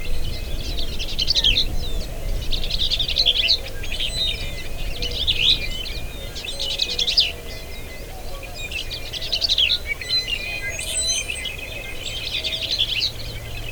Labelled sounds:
Bell's Vireo (Vireo bellii)
- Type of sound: song
- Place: Paredones, Ahome, Sinaloa, Mexico
- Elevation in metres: 0
- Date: 2020-06-15 08:00